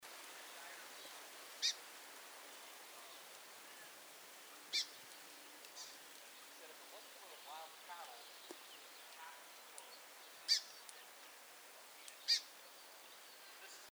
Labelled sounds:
Hawaii Amakihi (Chlorodrepanis virens)
- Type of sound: call
- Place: Palila mangagement area, W slope Mauna Kea, Hawai'i (Big Island), Haw, United States
- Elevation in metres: 2000
- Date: 2014-04-11 13:30
- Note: Natural calls from a birds in dry, open grass-Mamane habitat